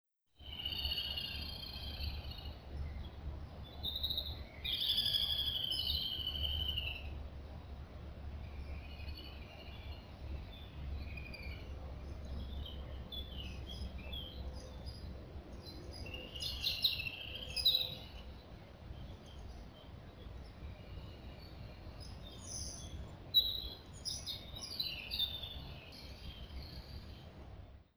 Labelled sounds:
Little Grebe (Tachybaptus ruficollis)
- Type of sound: call
- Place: Oasi di Casale (near Vicenza), Provincia di Vicenza, Veneto, Italy
- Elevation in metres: 30
- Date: 2019-03-17 11:00